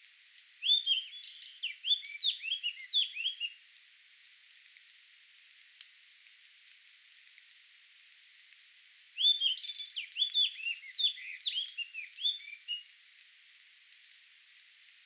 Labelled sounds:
Green-backed Flycatcher (Ficedula elisae)
- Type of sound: song
- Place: Laoyugou, Beijing, Beijing Shi, China
- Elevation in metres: 1300
- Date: 2019-07-10 06:10